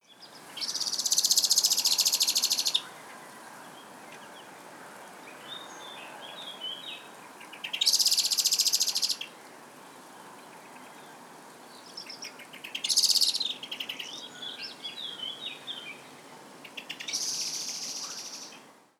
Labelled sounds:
Common Blackbird (Turdus merula)
- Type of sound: call
- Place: Cordes-sur-Ciel, Tarn, Occitanie, France
- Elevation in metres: 280
- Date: 2021-04-25 19:30
- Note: High-pass filtered (500Hz, 6dB). d100 + stereo clippy em272